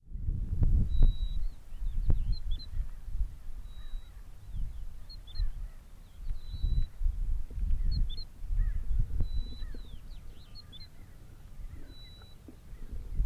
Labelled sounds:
Black-crowned Sparrow-Lark (Eremopterix nigriceps)
- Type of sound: song
- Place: Dubai, United Arab Emirates
- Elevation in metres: 70
- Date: 2018-03-03 10:00
- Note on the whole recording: Two cuts of song-flighting bird; resting on track between bouts of display